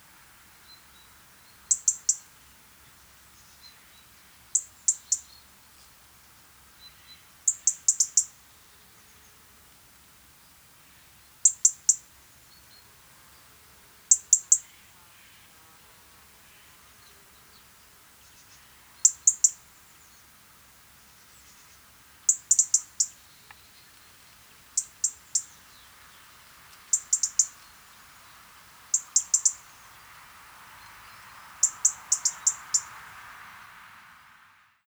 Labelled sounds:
European Robin (Erithacus rubecula)
- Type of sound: alarm call